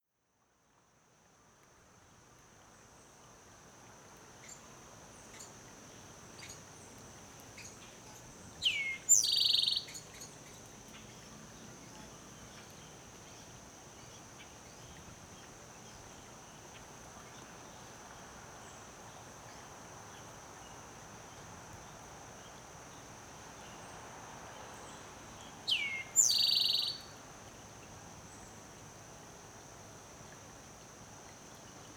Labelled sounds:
Eastern Towhee (Pipilo erythrophthalmus)
- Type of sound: song
- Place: Skidaway Island, Chatham County, GA USA, United States
- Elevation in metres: 0
- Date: 2016-06-29 11:30
- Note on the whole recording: During the winter months most of the towhees on this coast are dark-eyed. In breeding season they are often, but not exclusively, light-eyed